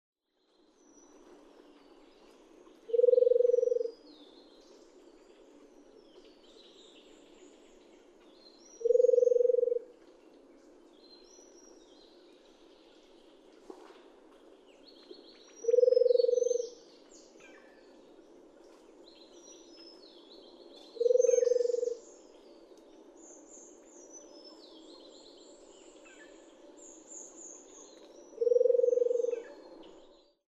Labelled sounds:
Madagascar Hoopoe (Upupa marginata)
- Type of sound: song
- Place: Ankarafantsika NP, Mahajanga, Madagascar
- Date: 2012-10-11 06:00